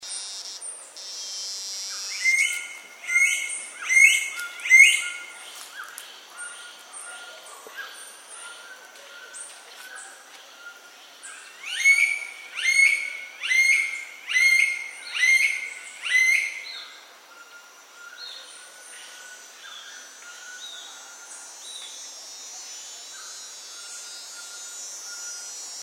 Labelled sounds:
Red-billed Woodcreeper (Hylexetastes perrotii)
- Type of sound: song
- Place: MUSA, Manaus, Amazonas, Brazil
- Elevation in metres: 120
- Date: 2015-09-20 06:00